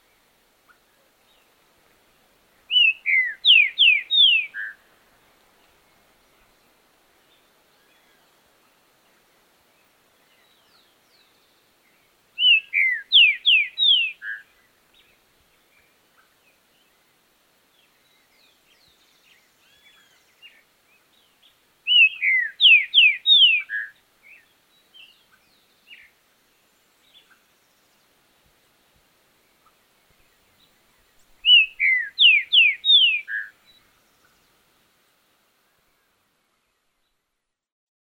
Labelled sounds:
Green-winged Saltator (Saltator similis)
- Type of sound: song